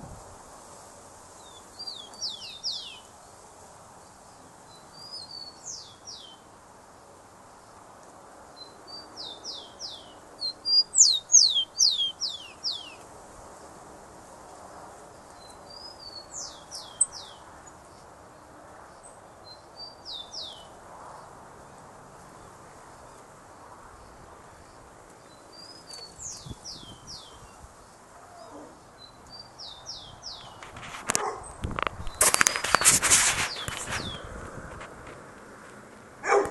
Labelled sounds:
Rufous-collared Sparrow (Zonotrichia capensis)
- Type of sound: song